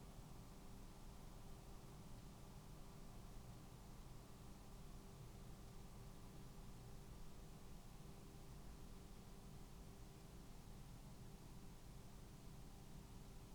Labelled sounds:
Tawny Owl (Strix aluco)